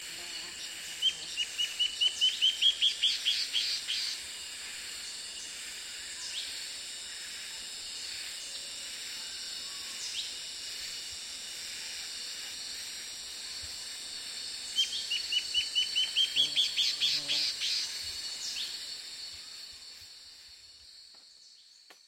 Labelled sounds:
Guianan Warbling Antbird (Hypocnemis cantator)
- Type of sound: song
- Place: Saül, French Guiana
- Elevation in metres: 220
- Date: 2017-08-25 17:00
- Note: Sentier Grand Boeuf Mort